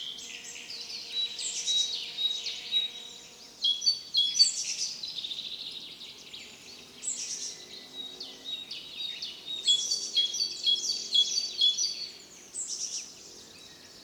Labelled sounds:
Great Tit (Parus major)
- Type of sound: song